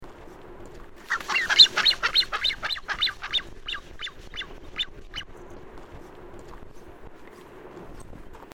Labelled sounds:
Ruddy-headed Goose (Chloephaga rubidiceps)
- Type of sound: call
- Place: Bahia Azul, XII Region, Chile
- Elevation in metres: 20
- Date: 2011-11-15 08:20
- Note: calls from a flushing pair of birds; lots of wind noise in the background